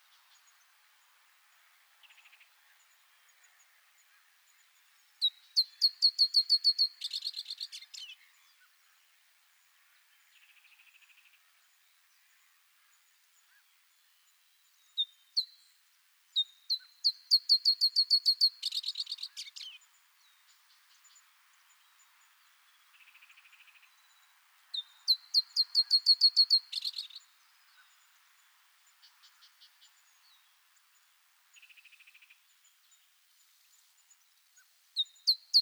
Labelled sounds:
Abert's Towhee (Melozone aberti)
- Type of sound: song